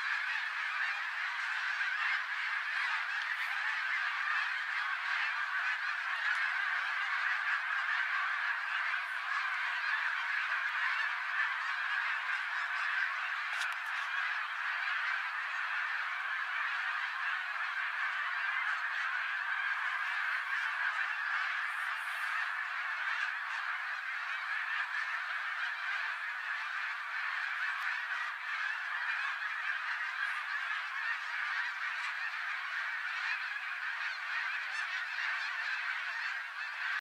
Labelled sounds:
Snow Goose (Anser caerulescens)